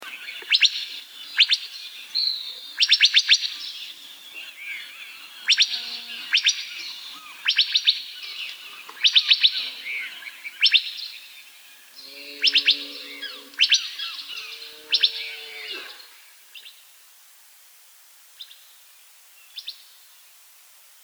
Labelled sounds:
Curve-billed Thrasher (Toxostoma curvirostre)
- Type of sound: call
- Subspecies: celsum
- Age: adult
- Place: Presa Peñitas, near Madera, Chihuahua, Mexico
- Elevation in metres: 2100
- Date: 2021-08-10 06:53